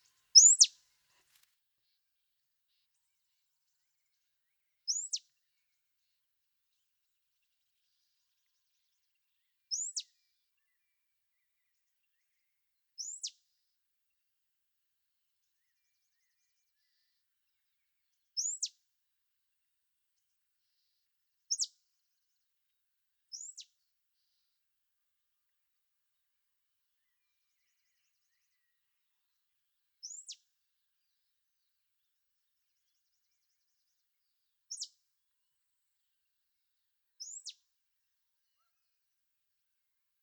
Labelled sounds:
Bridled Sparrow (Peucaea mystacalis)
- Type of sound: song
- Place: San Pablo Etla, San Pablo Etla, Oaxaca, Mexico
- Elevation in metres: 1600
- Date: 2022-06-22 10:00